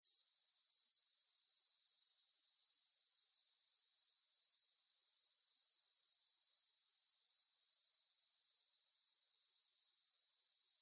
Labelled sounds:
Common Firecrest (Regulus ignicapilla)
- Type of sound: call
- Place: Siebentischwald, Augsburg, Bavarian Swabia, Bavaria -rewe.tassi 1, Germany
- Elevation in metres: 500
- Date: 2017-03-12 10:30